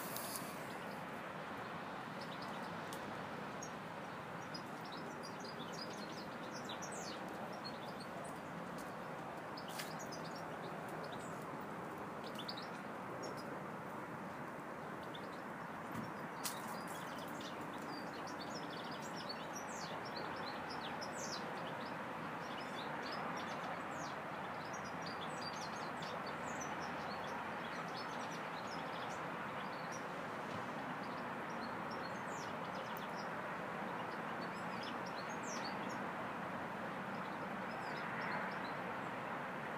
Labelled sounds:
European Goldfinch (Carduelis carduelis)
- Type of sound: song